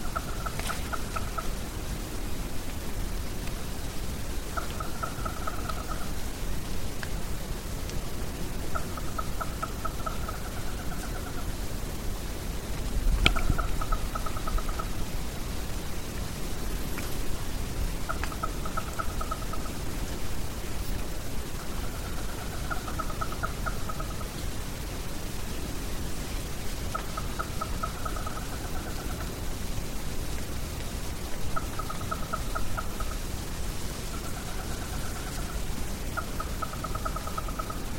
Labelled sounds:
Flores Scops Owl (Otus alfredi)
- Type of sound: song